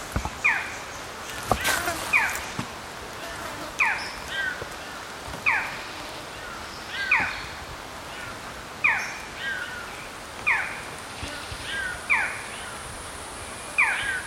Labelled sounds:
Barred Forest Falcon (Micrastur ruficollis)
- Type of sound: song
- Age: adult
- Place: Iguaí, Bahia, Brazil
- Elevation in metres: 950
- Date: 2020-10-16 10:30